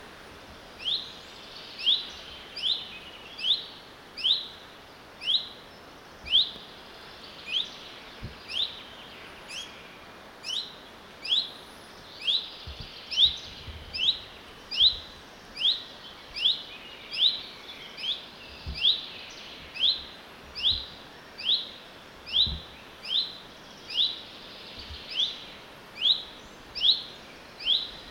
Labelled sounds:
Common Chaffinch (Fringilla coelebs)
- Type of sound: call, chiffchaff - like call
- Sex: male
- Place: Gmina Białowieża (near Białowieża), hajnowski, podlaskie, Poland
- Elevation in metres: 180
- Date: 2019-05-27 10:30